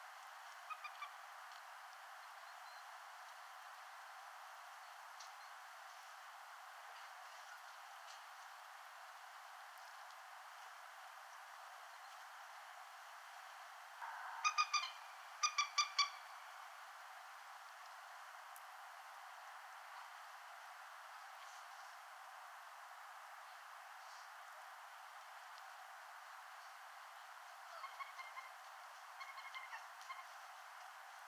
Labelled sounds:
Common Moorhen (Gallinula chloropus)
- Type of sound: nocturnal flight call
- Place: Albussac, Corrèze, Nouvelle-Aquitaine, France
- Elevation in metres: 440
- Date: 2021-03-18 22:45